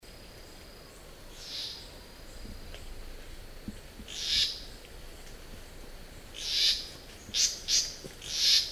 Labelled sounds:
Black Monarch (Symposiachrus axillaris)
- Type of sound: call
- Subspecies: fallax
- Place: Western Highlands Province, Papua New Guinea
- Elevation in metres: 2700
- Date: 2007-06-30 10:42